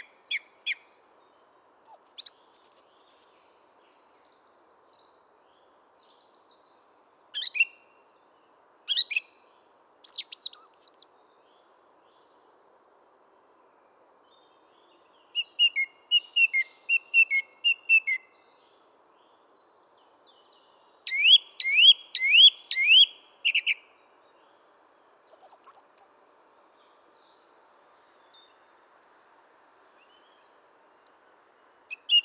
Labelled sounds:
Song Thrush (Turdus philomelos)
- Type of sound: song